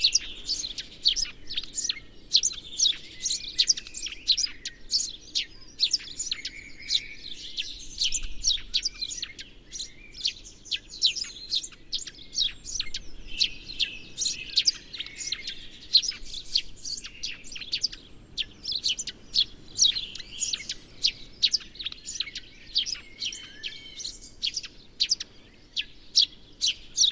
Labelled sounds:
Eurasian Tree Sparrow (Passer montanus)
- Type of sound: call
- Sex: male
- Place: Ryedale District (near Helperthorpe), North Yorkshire, England, United Kingdom
- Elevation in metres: 80
- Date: 2014-04-20 05:32